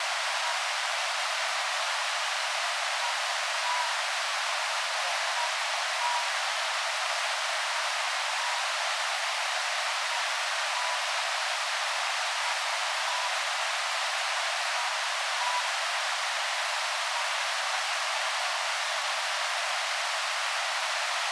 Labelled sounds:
Oriental Scops Owl (Otus sunia)
- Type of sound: song
- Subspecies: japonicus
- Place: Kitami, Tokoro District, Hokkaido Prefecture, Japan
- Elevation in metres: 500
- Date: 2021-06-02 20:48